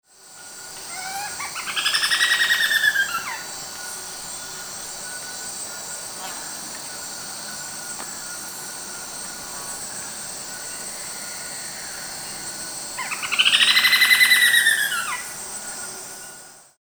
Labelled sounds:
Amazonian Barred Woodcreeper (Dendrocolaptes certhia)
- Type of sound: canto
- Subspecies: medius
- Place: Comunidade Menino Jesus, Acara-PA, Pará, Brazil
- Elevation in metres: 30
- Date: 2017-05-19 18:05
- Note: habitat:Amazônia - Centro Belém; recorder:Sony PCM-M10; microphone:Sennheiser ME-066; volume setting:5.; weather:Ensolarado